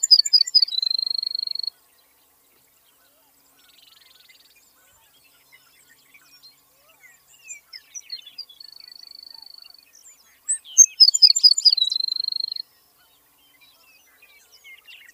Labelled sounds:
Baird's Sparrow (Centronyx bairdii)
- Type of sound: song